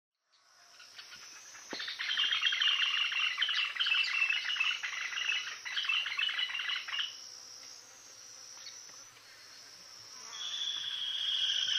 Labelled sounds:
Russet-crowned Crake (Rufirallus viridis)
- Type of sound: Song
- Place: Flor de Inirida, Guainía, Colombia
- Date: 2021-11-22 07:00